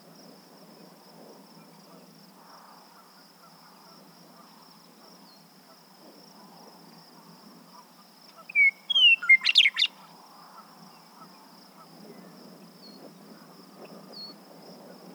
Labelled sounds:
Western Meadowlark (Sturnella neglecta)
- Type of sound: song